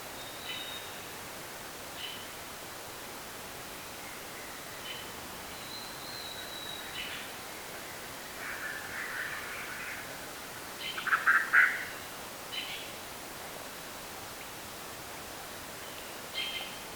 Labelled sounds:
Little Greenbul (Eurillas virens)
- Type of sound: song